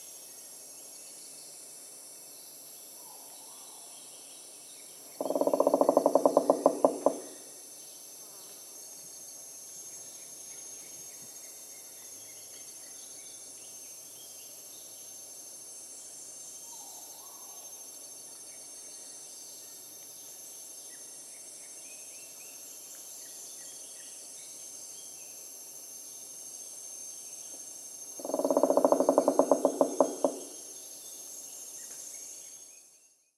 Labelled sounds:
Rufous Woodpecker (Micropternus brachyurus)
- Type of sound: drumming